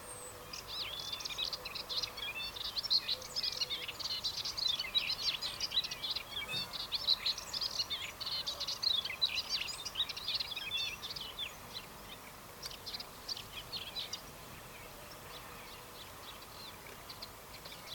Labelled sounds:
Melodious Warbler (Hippolais polyglotta)
- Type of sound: song